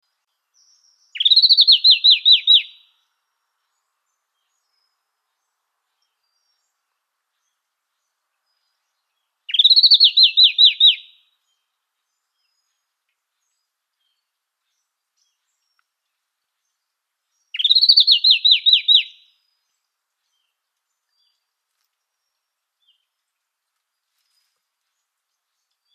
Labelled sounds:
Pale-throated Wren-Babbler (Spelaeornis kinneari)
- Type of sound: song
- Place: Mount Fansipan, Sa Pa, Vietnam
- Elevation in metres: 2200
- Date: 2010-03-27